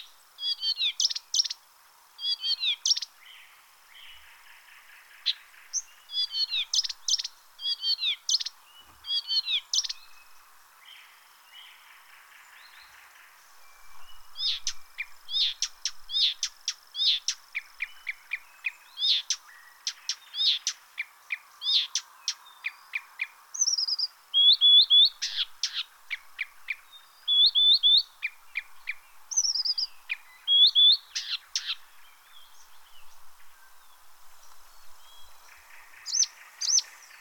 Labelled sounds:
Blyth's Reed Warbler (Acrocephalus dumetorum)